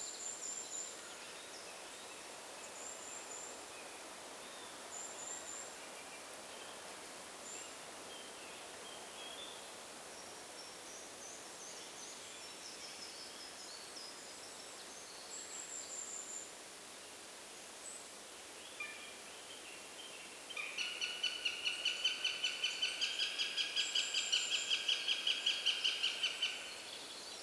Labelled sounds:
Northern Goshawk (Accipiter gentilis)
- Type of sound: song